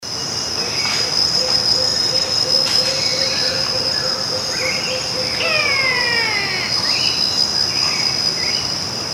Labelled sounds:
Brahminy Kite (Haliastur indus)
- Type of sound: call
- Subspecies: flavirostris
- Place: mid Baranaigasi Ridge, Makira, Solomon Islands
- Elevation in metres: 550
- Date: 2006-12-05 05:50
- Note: Tape ref. A 327